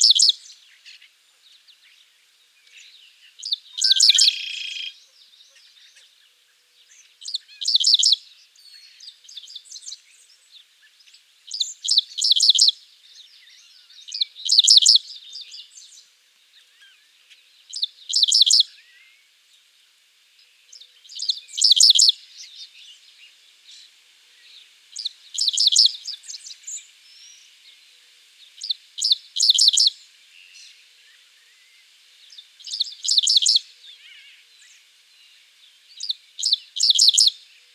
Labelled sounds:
Dickcissel (Spiza americana)
- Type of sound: song